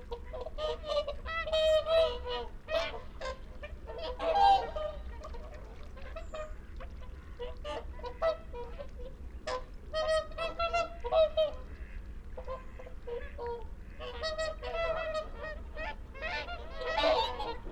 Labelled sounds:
Whooper Swan (Cygnus cygnus)